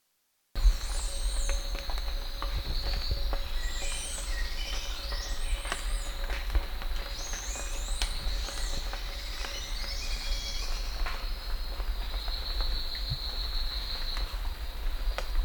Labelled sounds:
Olive-backed Tanager (Mitrospingus oleagineus)
- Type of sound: call
- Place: Mount Ayanganna, Cuyuni-Mazaruni, Guyana
- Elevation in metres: 1600
- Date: 2014-03-27 08:00
- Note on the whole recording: harsh, wirey calls